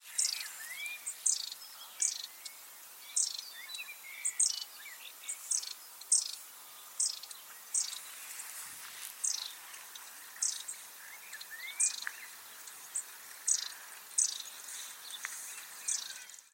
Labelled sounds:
Long-tailed Tit (Aegithalos caudatus)
- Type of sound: call, flight call
- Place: Handschuhsheimer Feld, (near Heidelberg), Baden-Württemberg, Germany
- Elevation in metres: 110
- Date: 2021-03-25 15:45